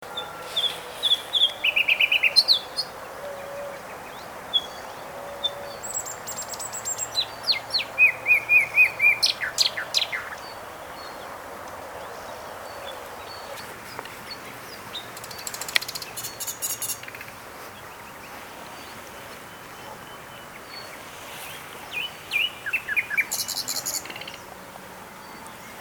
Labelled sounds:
Common Nightingale (Luscinia megarhynchos)
- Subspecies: golzii
- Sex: male
- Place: Temirlan, Ordabasy District, South Kazakhstan, Kazakhstan
- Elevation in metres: 280
- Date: 2014-05-15 04:30